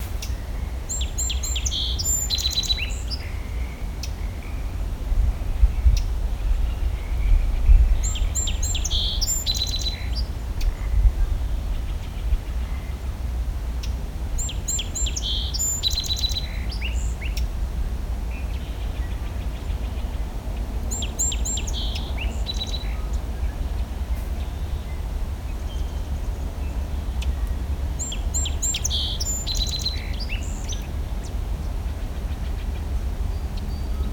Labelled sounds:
Song Sparrow (Melospiza melodia)
- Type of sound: song
- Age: adult
- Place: Arlington, Snohomish County, Washington, United States
- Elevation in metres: 110
- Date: 2020-03-14 11:39
- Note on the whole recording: Recorded with Voice Record Pro on iPhone7, normalized to -3dB and converted to mp3. Beginning and end trimmed to remove noises by the recordist but otherwise no modifications. Bird was perched at top of bushes, 6 feet off the ground